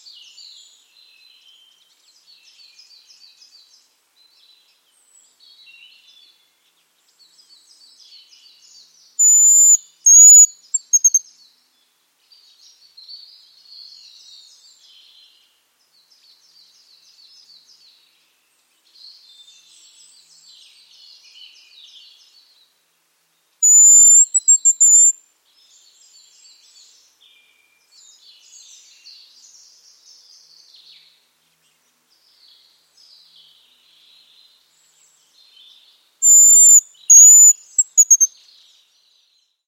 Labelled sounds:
Hazel Grouse (Tetrastes bonasia)
- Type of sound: song